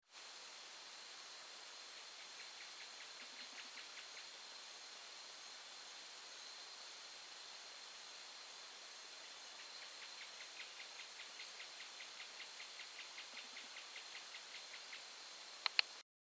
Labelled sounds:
Serra Antwren (Formicivora serrana)
- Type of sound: song
- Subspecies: serrana
- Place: Belo Oriente, Minas Gerais, Brazil
- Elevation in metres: 260
- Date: 2014-03-15 10:00